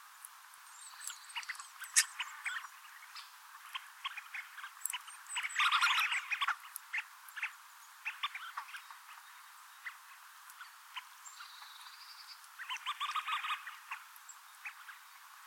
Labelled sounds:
Tufted Duck (Aythya fuligula)